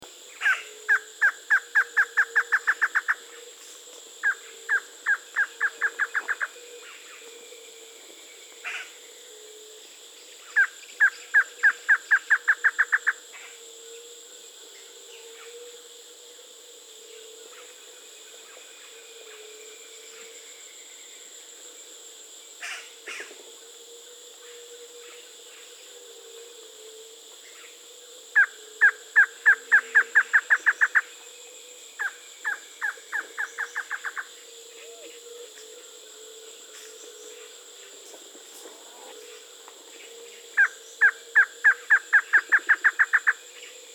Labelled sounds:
Northern Slaty Antshrike (Thamnophilus punctatus)
- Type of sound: song
- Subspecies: huallagae
- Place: Quebrada Upaquihua (Tarapoto) San Martin, Peru
- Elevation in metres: 650
- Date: 2009-12-31 10:00